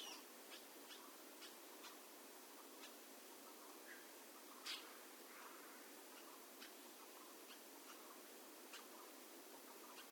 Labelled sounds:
Sultan Tit (Melanochlora sultanea)
- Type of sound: call